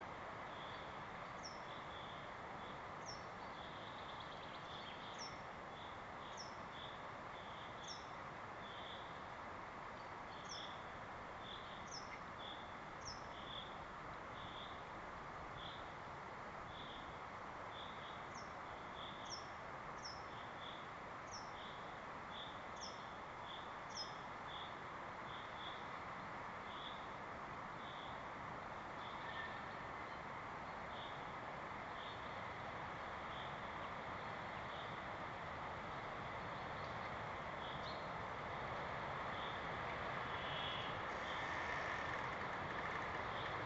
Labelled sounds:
Brambling (Fringilla montifringilla)
- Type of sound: call, song, "tsit"
- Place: Gornomariyskiy rayon, Mari El Republic, Russian Federation
- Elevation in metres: 80
- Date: 2013-04-29 18:30